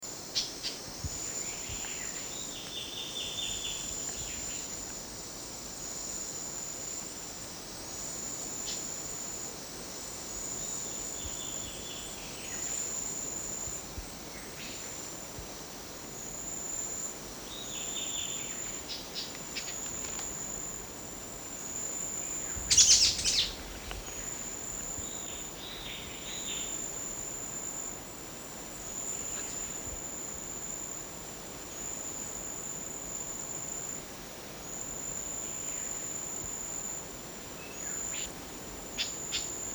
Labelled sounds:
Vanikoro Monarch (Mayrornis schistaceus)
- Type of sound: call
- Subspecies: schistaceus
- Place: Lavaka, Vanikoro, Solomon Islands
- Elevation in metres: 100